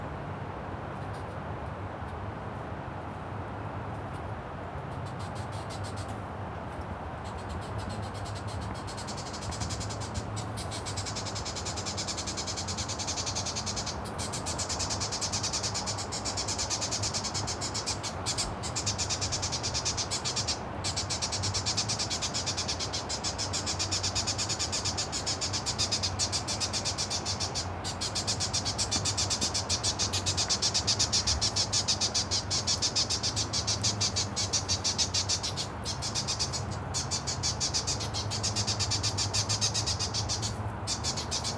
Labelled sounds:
White-eyed Vireo (Vireo griseus)
- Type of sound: alarm call
- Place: 4 (near Shreveport), Caddo Parish, Louisiana. Stoner woods, south end., United States
- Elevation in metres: 50
- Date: 2014-04-16 09:39
- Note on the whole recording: Cherry laurel/mix. Probable breeder. Consistent at exact spot where found